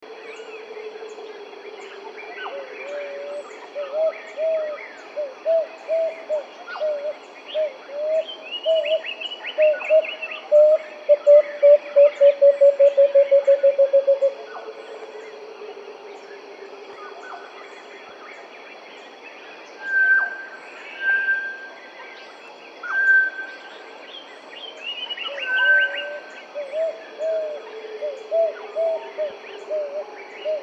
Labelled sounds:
Emerald-spotted Wood Dove (Turtur chalcospilos)
- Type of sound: song
- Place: Dzalamyama - s of lodge nr dambo, Central Region, Malawi
- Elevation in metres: 1200
- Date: 2015-12-12 06:25